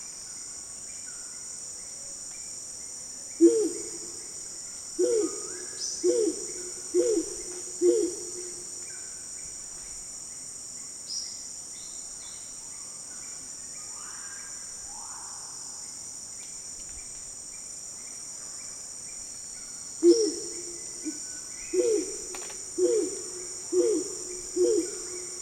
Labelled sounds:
Ivory-billed Coucal (Centropus menbeki)
- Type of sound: song